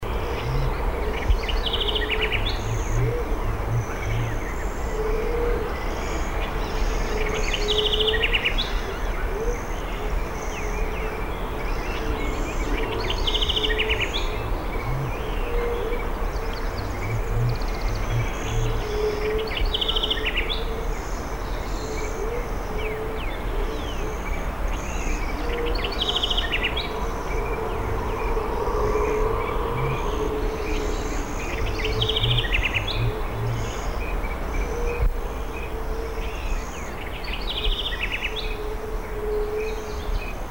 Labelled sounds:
House Wren (Troglodytes aedon)
- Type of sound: song
- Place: Reserva Los Besotes_Vereda Los Besotes (Cerro Los Besotes), municipio Valledupar, Cesar, Colombia
- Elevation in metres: 370
- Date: 2001-05-27 07:00